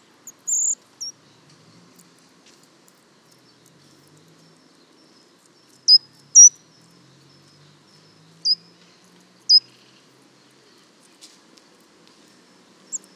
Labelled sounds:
Short-toed Treecreeper (Certhia brachydactyla)